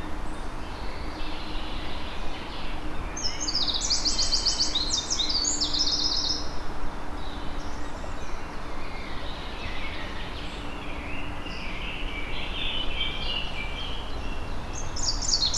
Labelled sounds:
Greenish Warbler (Phylloscopus trochiloides)